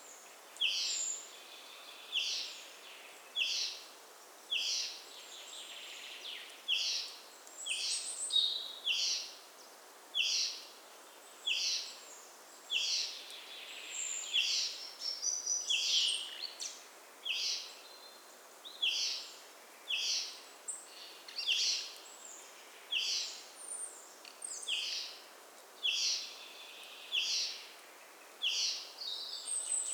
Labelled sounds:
Common Chaffinch (Fringilla coelebs)
- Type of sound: call